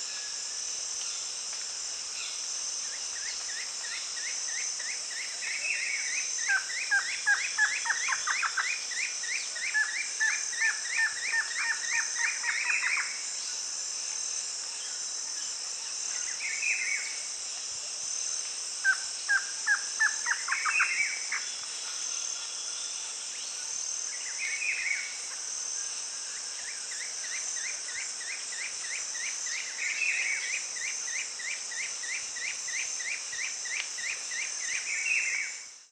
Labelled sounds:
Spotted Puffbird (Bucco tamatia)
- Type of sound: song